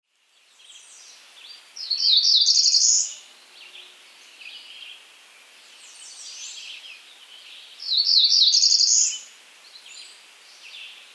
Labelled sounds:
Cerulean Warbler (Setophaga cerulea)
- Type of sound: song
- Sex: male
- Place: George Montgomery Sanctuary, Brome-Missisquoi, Québec, Canada
- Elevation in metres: 70
- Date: 2016-05-25 07:02
- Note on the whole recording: Same male featured in XC321530. Habitat: mature deciduous forest